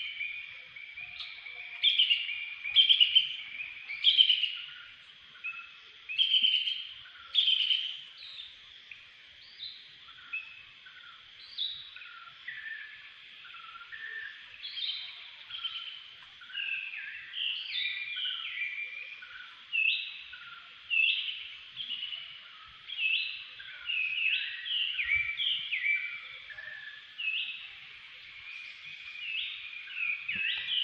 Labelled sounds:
Rüppell's Robin-Chat (Cossypha semirufa)